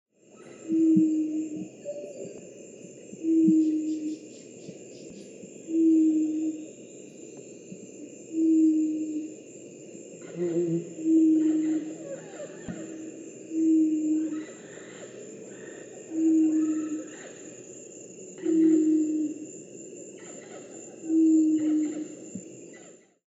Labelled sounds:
Ruddy Quail-Dove (Geotrygon montana)
- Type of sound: song
- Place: Mozeskreek area, W Suriname, Suriname
- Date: 2014-03-14 07:00